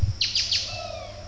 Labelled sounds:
Elegant Woodcreeper (Xiphorhynchus elegans)
- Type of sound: call
- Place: Cocha Cashu Biological Station, Manu National Park, Peru
- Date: 2001-09-16
- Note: Response to playback. Bird approached on playback. single secondary call; came into pbk of this very strongly. Habitat: Evergreen lowland forest, Flood plain forest. Ref: CC8A255